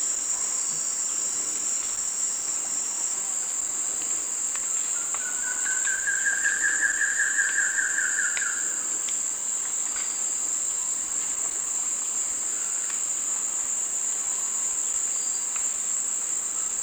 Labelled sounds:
Buff-throated Woodcreeper (Xiphorhynchus guttatus)
- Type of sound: song